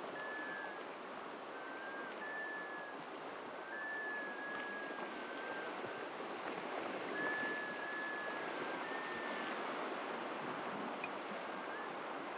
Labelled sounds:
Black Scoter (Melanitta americana)
- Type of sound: song